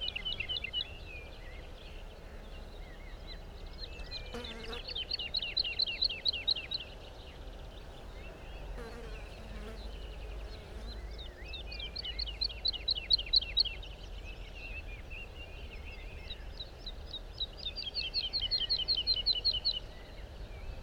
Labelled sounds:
Woodlark (Lullula arborea)
- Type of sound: song